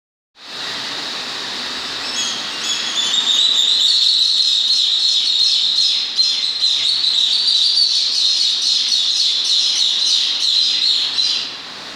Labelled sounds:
White-collared Swift (Streptoprocne zonaris)
- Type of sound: song
- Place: Punilla, Córdoba, Argentina
- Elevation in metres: 950
- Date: 2019-12-13 08:20